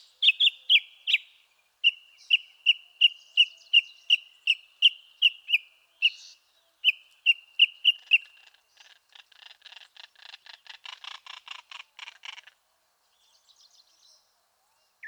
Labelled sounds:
Northern Mockingbird (Mimus polyglottos)